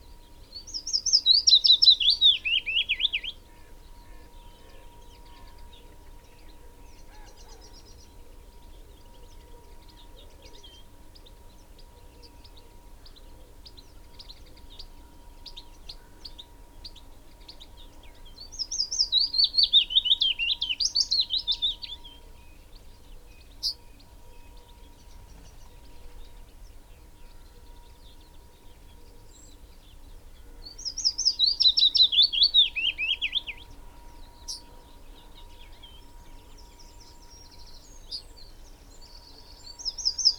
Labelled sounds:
Willow Warbler (Phylloscopus trochilus)
- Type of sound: song